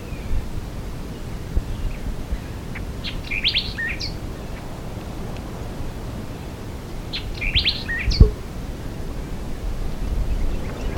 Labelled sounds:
White-eyed Vireo (Vireo griseus)
- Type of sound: song